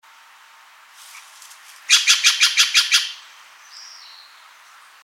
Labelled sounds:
Steller's Jay (Cyanocitta stelleri)
- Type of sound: call
- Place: McClellan Ranch Preserve, Santa Clara, California, United States
- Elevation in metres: 100
- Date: 2012-09-03 08:53
- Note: Foraging in undergrowth along the edge of a creek